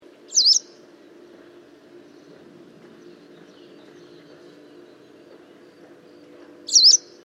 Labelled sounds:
White Wagtail (Motacilla alba)
- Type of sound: call
- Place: Bialowieza, Poland
- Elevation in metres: 160
- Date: 2012-05-16